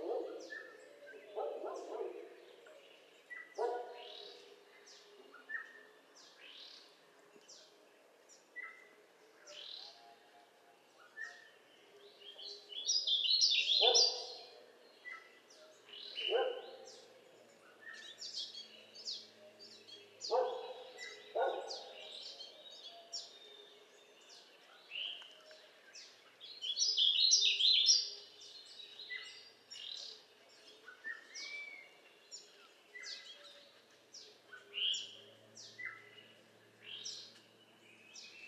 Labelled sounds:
Warbling Vireo (Vireo gilvus)